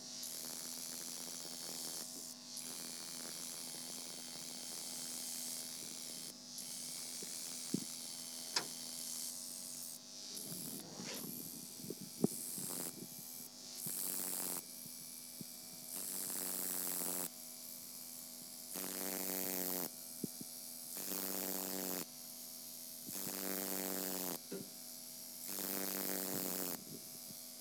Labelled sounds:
Roesel’s Bush-cricket (Roeseliana roeselii)
- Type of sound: calling song